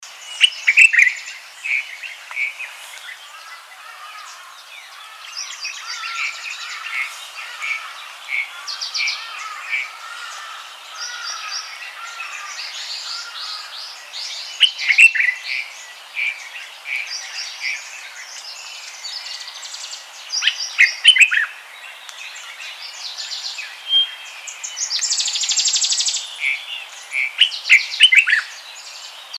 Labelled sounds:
Dark-capped Bulbul (Pycnonotus tricolor)
- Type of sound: song
- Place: Spring Valley, Nairobi, Kenya
- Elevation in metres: 1700
- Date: 1998-10-02 07:25